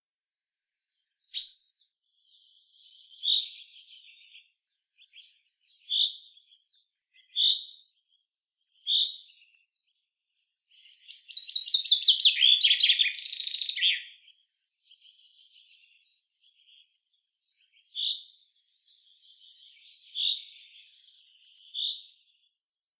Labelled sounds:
Common Chaffinch (Fringilla coelebs)
- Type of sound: call, song
- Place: Neubois, Bas-Rhin, Grand Est, France
- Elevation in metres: 550
- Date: 2016-05-06 13:04